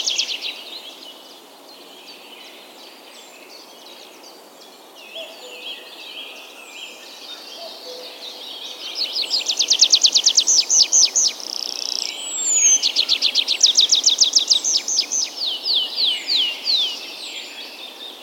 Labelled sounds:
Tree Pipit (Anthus trivialis)
- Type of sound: song